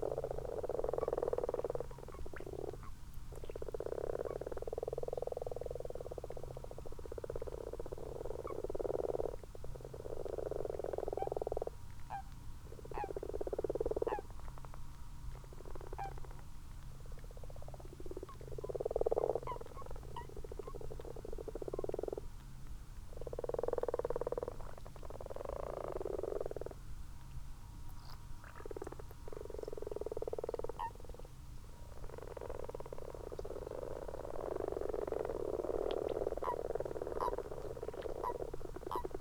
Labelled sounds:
Common Frog (Rana temporaria)
- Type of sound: advertisement call